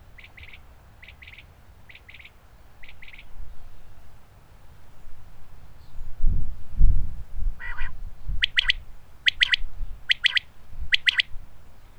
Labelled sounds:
Common Quail (Coturnix coturnix)
- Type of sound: song